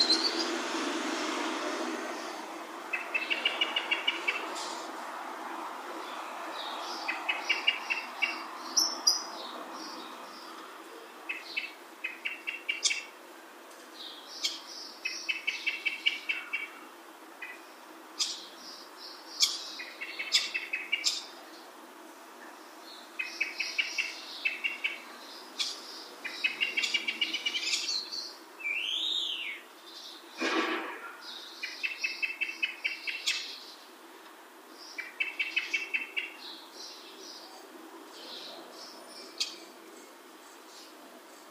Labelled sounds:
Common Blackbird (Turdus merula)
- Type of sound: call